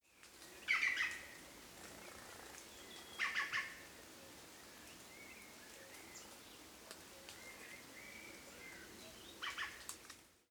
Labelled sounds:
European Green Woodpecker (Picus viridis)
- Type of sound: call
- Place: Marnaves, Tarn, Occitanie, France
- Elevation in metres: 380
- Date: 2021-05-01 18:35
- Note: High-pass filtered (500Hz, 6dB). dc-r302 + clippy xlr em272 stereo